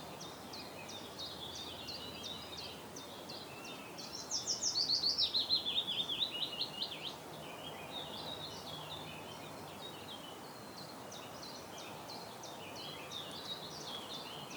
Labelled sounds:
Willow Warbler (Phylloscopus trochilus)
- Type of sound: song